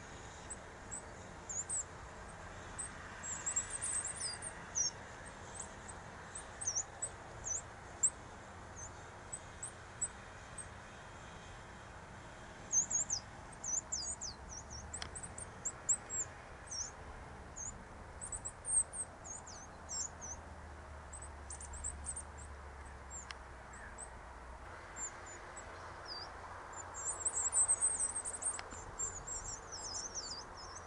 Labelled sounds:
Coal Tit (Periparus ater)